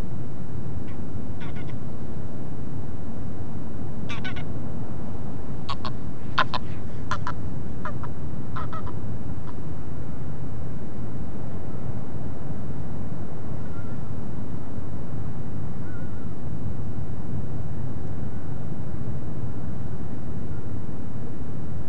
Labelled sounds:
Greylag Goose (Anser anser)
- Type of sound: nocturnal flight call